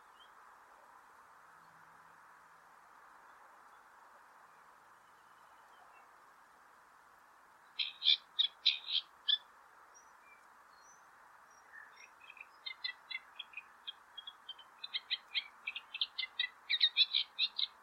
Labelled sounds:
Eurasian Reed Warbler (Acrocephalus scirpaceus)